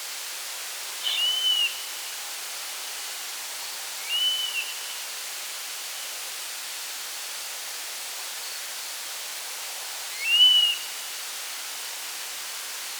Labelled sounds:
Eurasian Stone-curlew (Burhinus oedicnemus)